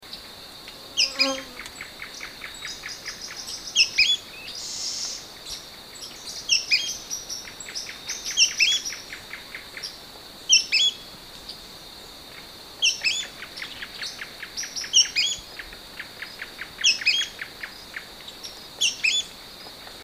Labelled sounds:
Sooty-fronted Spinetail (Synallaxis frontalis)
- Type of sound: song
- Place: Reserva Feliciano Miguel Abdala, Brazil
- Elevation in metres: 400
- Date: 2015-08-12 08:30